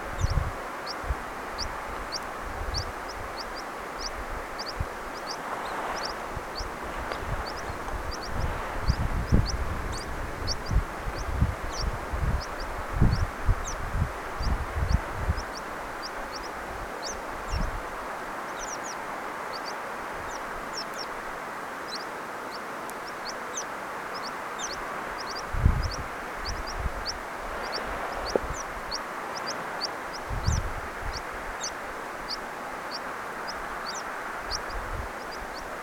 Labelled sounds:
Buff-bellied Pipit (Anthus rubescens)